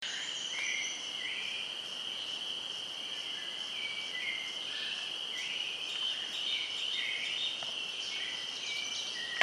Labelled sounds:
Zimmer's Flatbill (Tolmomyias assimilis)
- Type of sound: song
- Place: Porto Estrela, Mato Grosso, Brazil
- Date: 2017-12-09 06:00